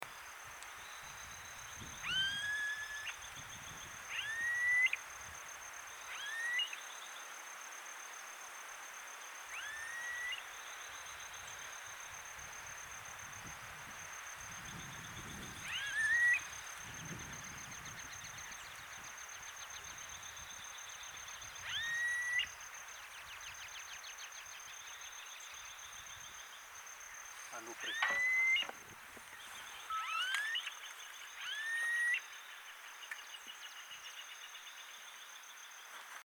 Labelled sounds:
Smooth-billed Ani (Crotophaga ani)
- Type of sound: call
- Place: Santa Maria Madalena, Rio de Janeiro, Brazil
- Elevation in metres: 400
- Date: 2019-04-20 07:54